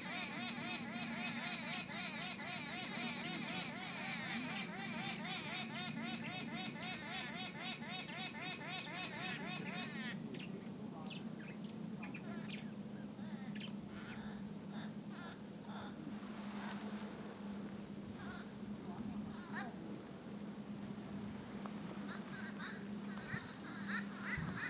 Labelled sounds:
Large Grey Babbler (Argya malcolmi)
- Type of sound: call